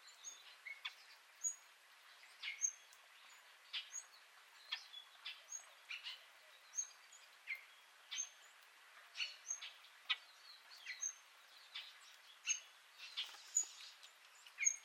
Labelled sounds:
Scott's Oriole (Icterus parisorum)